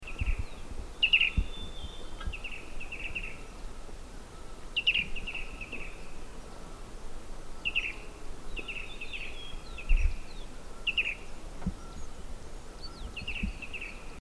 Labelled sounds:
Black-and-yellow Grosbeak (Mycerobas icterioides)
- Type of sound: song
- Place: Kanchulakharak Chamoli, India
- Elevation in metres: 2700
- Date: 2016-04-06 16:00